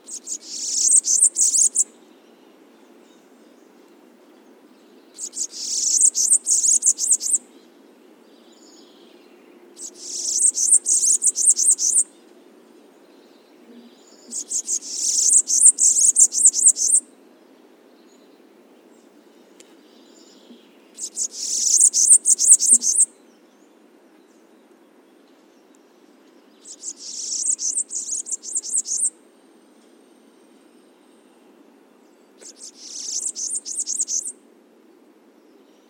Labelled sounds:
Bananaquit (Coereba flaveola)
- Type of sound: song